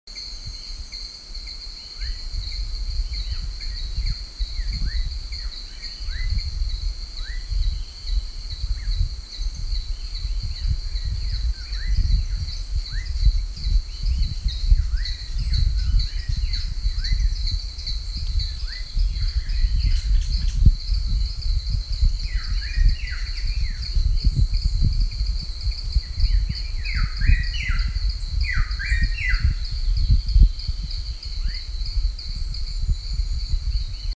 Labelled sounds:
Pollen's Vanga (Xenopirostris polleni)
- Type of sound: call, song
- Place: Ranomafana, Vatovavy-Fitovinany, Fianarantsoa Province, Madagascar
- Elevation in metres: 1000
- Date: 2021-01-16 10:40